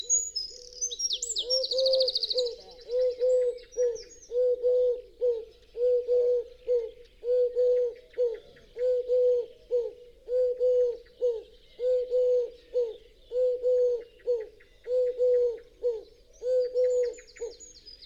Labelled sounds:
Eurasian Collared Dove (Streptopelia decaocto)
- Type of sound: song
- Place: Ryedale District (near Helperthorpe), North Yorkshire, England, United Kingdom
- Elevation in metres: 80
- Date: 2015-05-07 05:09